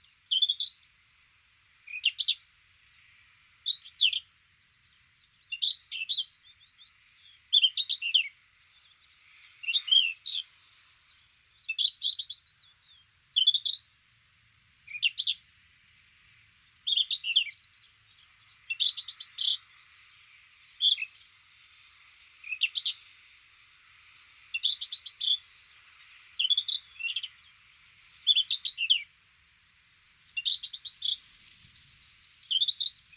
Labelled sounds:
Rufous-tailed Scrub Robin (Cercotrichas galactotes)
- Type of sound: song